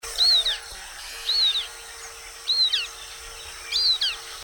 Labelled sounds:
Western Marsh Harrier (Circus aeruginosus)
- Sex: female
- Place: Shrigao, Bicholim, North Goa, Goa, India
- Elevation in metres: 0
- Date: 2015-11-29 08:30
- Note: Habitat- Creek followed by recently harvested paddy fields